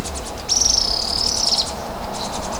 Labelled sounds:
Ecuadorian Tyrannulet (Phylloscartes gualaquizae)
- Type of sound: song
- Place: San Martín: Afluente ca. 30 km NE of Florida, Peru
- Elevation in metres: 1400
- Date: 2022-11-13 15:30